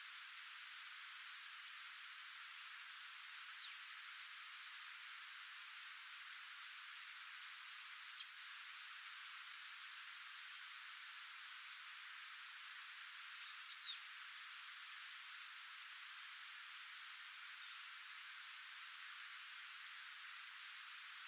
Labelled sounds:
Goldcrest (Regulus regulus)